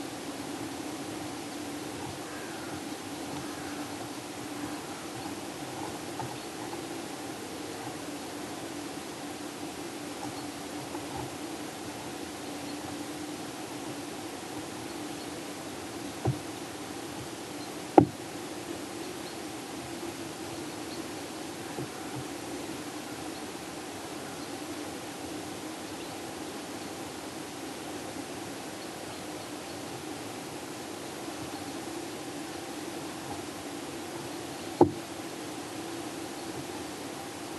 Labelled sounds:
Black Woodpecker (Dryocopus martius)
- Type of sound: drumming